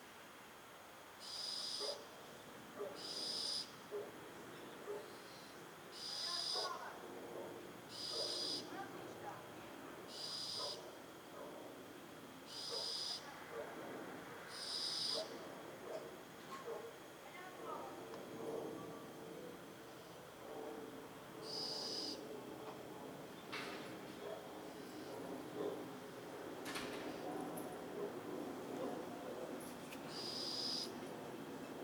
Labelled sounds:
Western Barn Owl (Tyto alba)